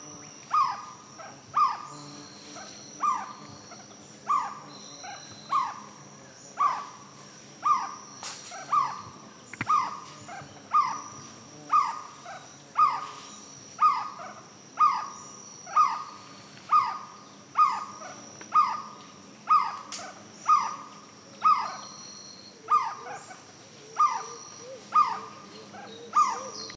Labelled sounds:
Glittering Kingfisher (Caridonax fulgidus)
- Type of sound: song